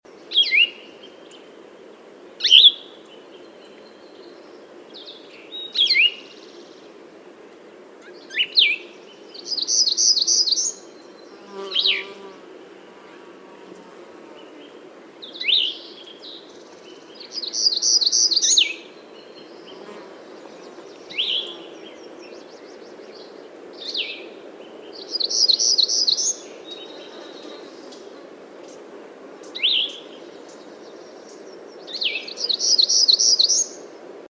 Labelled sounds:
Cassin's Vireo (Vireo cassinii)
- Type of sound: song
- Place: Peavine Road, Placer County, California, United States
- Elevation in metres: 1000
- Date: 2015-05-27 10:50